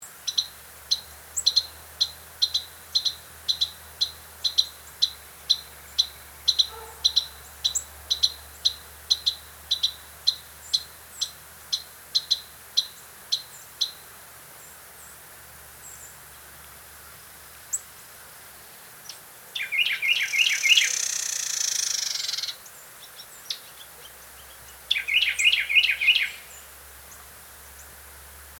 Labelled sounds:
Carolina Wren (Thryothorus ludovicianus)
- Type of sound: call, song
- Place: 10043 Sayersbrook Road, Washington County, Missouri, United States
- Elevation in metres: 280
- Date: 2021-01-15 09:00